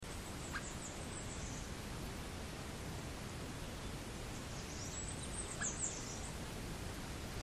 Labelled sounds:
Creamy-bellied Thrush (Turdus amaurochalinus)
- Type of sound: call
- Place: Trilha da Figueira, Tavares, Rio Grande do Sul, Brazil
- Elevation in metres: 10
- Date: 2011-09-20 17:00